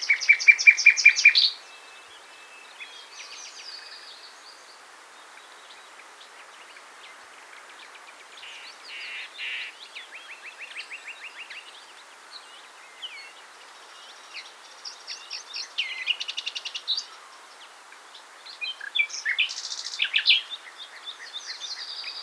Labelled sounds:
Common Nightingale (Luscinia megarhynchos)
- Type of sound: song